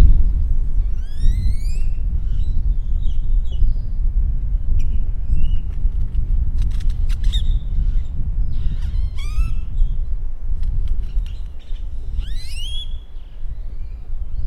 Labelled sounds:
Great-tailed Grackle (Quiscalus mexicanus)